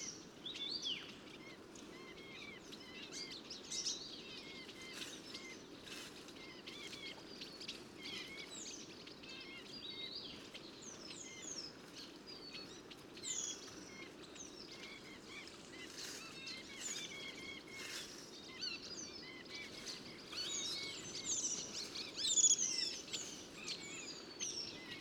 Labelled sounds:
Taiwan Yuhina (Yuhina brunneiceps)
- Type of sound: call